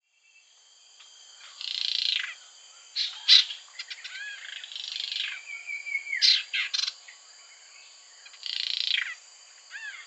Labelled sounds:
Pin-striped Tit-Babbler (Mixornis gularis)
- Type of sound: call
- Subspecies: gularis
- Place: Upper Peirce Forest, Singapore
- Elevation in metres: 40
- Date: 2021-04-05 07:30